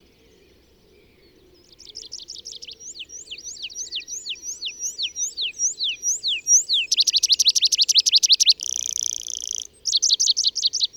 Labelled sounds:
Tree Pipit (Anthus trivialis)
- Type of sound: song
- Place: Harwood Forest, Northumberland, England, United Kingdom
- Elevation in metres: 280
- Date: 2017-05-27 05:30